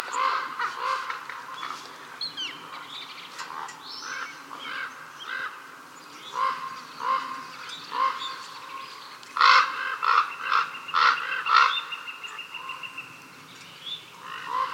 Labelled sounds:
Northern Raven (Corvus corax)
- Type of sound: call
- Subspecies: sinuatus
- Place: Flagstaff, Coconino County, Arizona, United States
- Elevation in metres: 2400
- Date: 2020-07-18 08:09